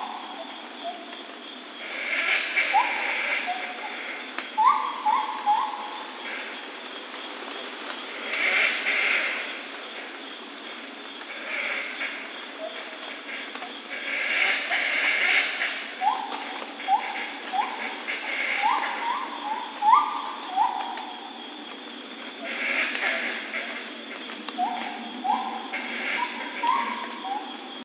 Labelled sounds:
Black Hornbill (Anthracoceros malayanus)
- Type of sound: call